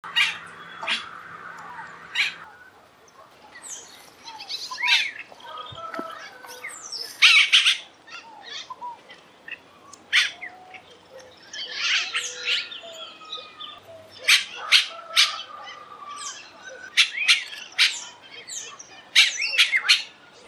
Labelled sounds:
Yellow-rumped Cacique (Cacicus cela)
- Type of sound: song
- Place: Piscicultura - Goiânia, Goiânia, Goiás, Brazil
- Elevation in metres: 700
- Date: 2018-07-04 7:32